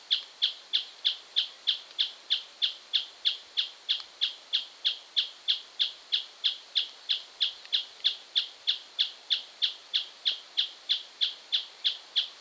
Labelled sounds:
Diamantina Tapaculo (Scytalopus diamantinensis)
- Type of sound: song